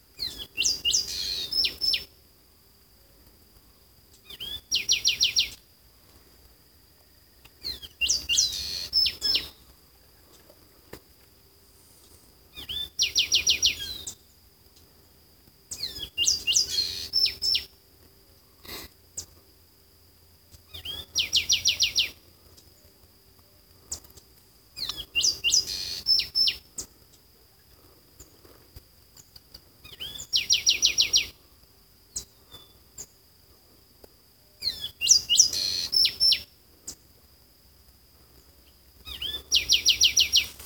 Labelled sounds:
Zapata Wren (Ferminia cerverai)
- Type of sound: song
- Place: Cienaga de Zapata, Matanzas, Cuba
- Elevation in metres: 10
- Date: 2017-03-24 07:53
- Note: Singing male visible in bushes bordering channel and sawgrass marsh, second bird singing in response from sawgrass marsh